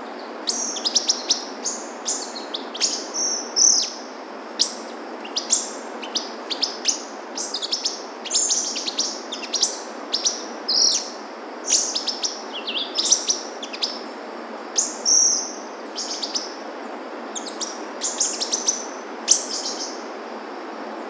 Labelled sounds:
Olive-green Tanager (Orthogonys chloricterus)